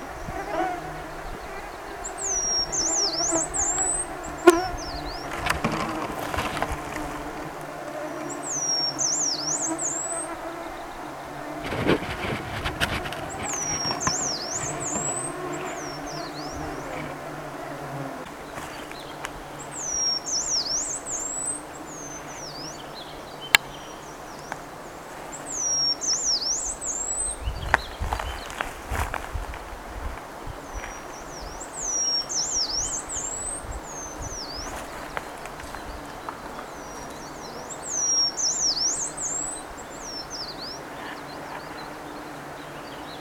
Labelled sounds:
Yellow-browed Warbler (Phylloscopus inornatus)
- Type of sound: duet